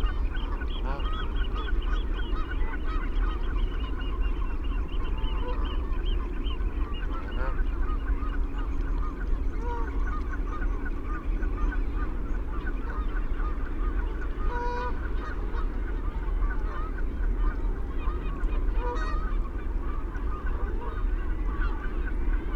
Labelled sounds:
Canada Goose (Branta canadensis)
- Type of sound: call